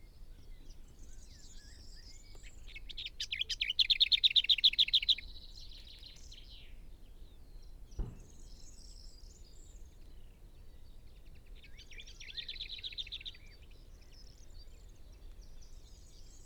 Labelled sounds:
Lesser Whitethroat (Curruca curruca)
- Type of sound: song
- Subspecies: curruca
- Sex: male
- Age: adult
- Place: Ryedale District (near West Lutton), North Yorkshire, England, United Kingdom
- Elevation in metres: 100
- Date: 2021-05-11 07:54